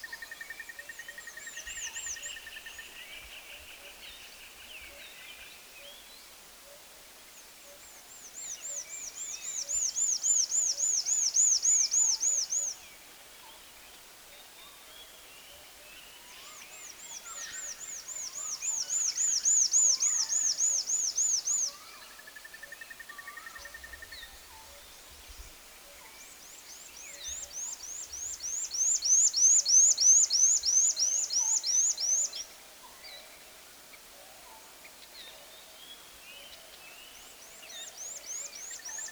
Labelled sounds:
Indochinese Bush Lark (Mirafra erythrocephala)
- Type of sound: song